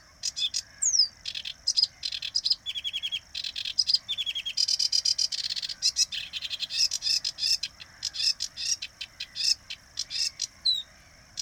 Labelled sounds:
Sedge Warbler (Acrocephalus schoenobaenus)
- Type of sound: song